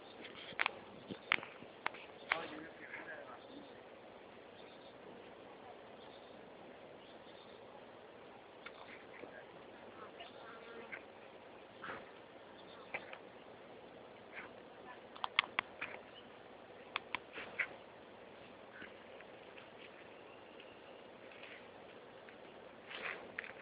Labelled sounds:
Grey-lined Hawk (Buteo nitidus)
- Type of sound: call